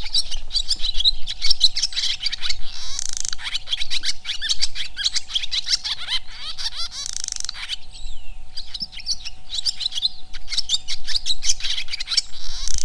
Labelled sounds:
Barn Swallow (Hirundo rustica)